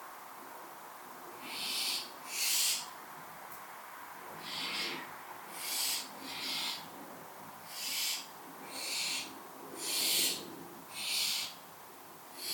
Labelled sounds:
Western Barn Owl (Tyto alba)